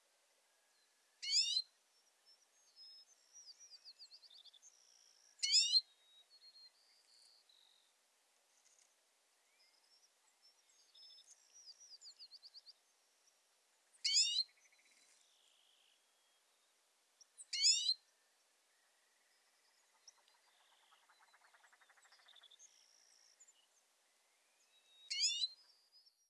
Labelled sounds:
Arctic Redpoll (Acanthis hornemanni)
- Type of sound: call